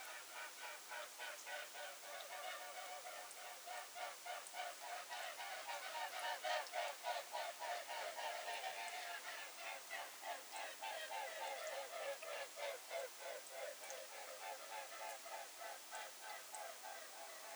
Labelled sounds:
Mute Swan (Cygnus olor)
- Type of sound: wing beats
- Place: Hov, Uppsala, Uppsala län, Sweden
- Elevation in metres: 30
- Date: 2024-03-16 01:26